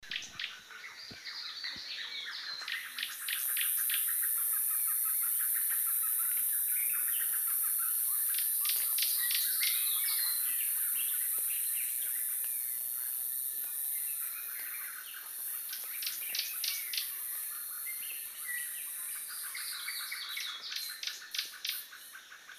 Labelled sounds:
Grey-backed Camaroptera (Camaroptera brevicaudata)
- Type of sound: song
- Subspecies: aschani
- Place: Primate Lodge, Kibale Forest National Park, Uganda
- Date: 2010-06-23 8:08
- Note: same bird as 64912xc